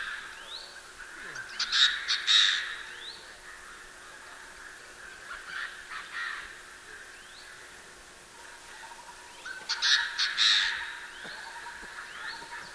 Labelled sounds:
Chinese Francolin (Francolinus pintadeanus)
- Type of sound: call